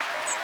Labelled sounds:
Mediterranean Flycatcher (Muscicapa tyrrhenica)
- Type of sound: call
- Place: Hyères, Var, Provence-Alpes-Côte d'Azur, France
- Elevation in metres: 140
- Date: 2017-04-25 12:00